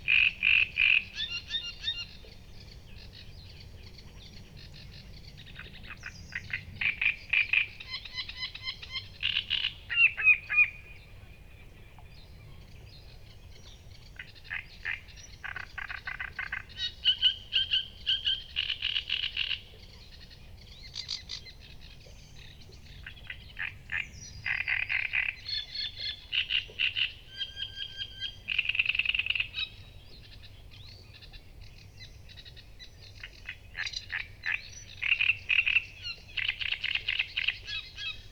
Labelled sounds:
Great Reed Warbler (Acrocephalus arundinaceus)
- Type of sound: song